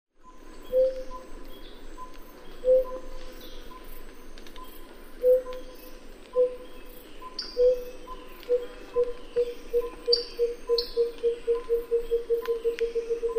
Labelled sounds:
Blue-headed Wood Dove (Turtur brehmeri)
- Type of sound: song
- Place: Nyamibe Forest (Bonkro), Ghana
- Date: 2022-03-21 10:00